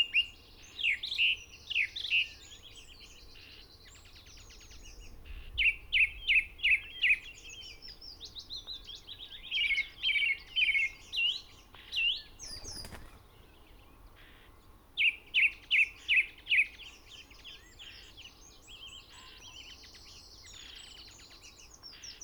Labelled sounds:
Song Thrush (Turdus philomelos)
- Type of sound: song